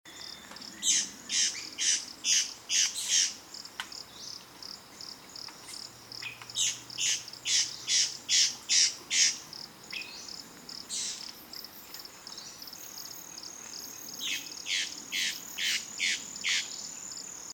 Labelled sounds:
Star-throated Antwren (Rhopias gularis)
- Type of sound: call
- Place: Boraceia Biological Station, SP state, Brazil
- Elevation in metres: 950
- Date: 2000-04-04 17:22
- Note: montane forest - after playback of XC237711